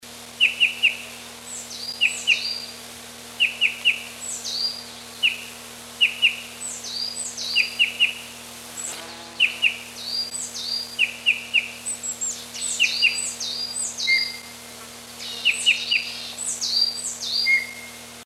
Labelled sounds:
Eurasian Bullfinch (Pyrrhula pyrrhula)
- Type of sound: call
- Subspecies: cineracea
- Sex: male
- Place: Irkutsky District, Irkutskaya oblast', Russian Federation
- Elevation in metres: 600
- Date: 1991-06-16 13:30